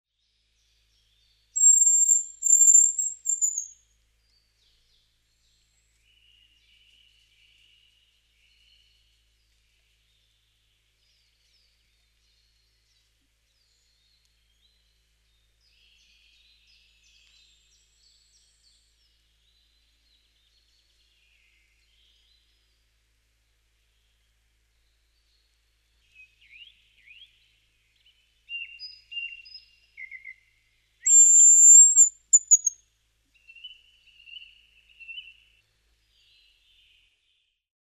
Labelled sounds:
Hazel Grouse (Tetrastes bonasia)
- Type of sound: song
- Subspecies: bonasia
- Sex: male
- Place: Białowieża Forest, Poland
- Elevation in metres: 150
- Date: 2016-04-25 09:00
- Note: Lags between calls catted